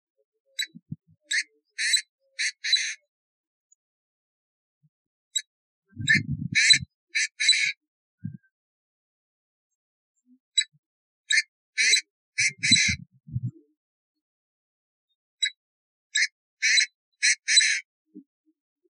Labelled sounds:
Painted Francolin (Francolinus pictus)
- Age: adult
- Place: Tantoti, Ajmer, Rajasthan, India
- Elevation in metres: 380
- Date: 2022-08-20 10:42